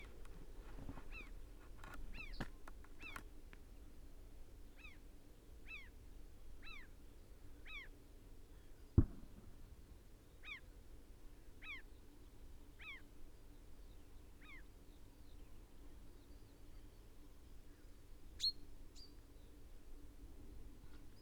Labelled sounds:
Common Gull (Larus canus)
- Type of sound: call, flight call
- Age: adult
- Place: Ryedale District (near Helperthorpe), North Yorkshire, England, United Kingdom
- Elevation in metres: 90
- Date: 2021-04-12 05:58
- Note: Common gull call ... dpa 4060s in parabolic to Mixpre3 ... not edited ... background noise